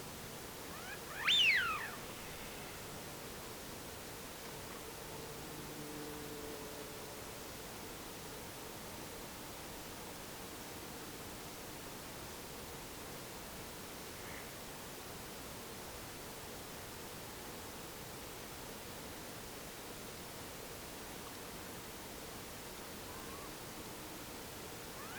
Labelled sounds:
Eurasian Wigeon (Mareca penelope)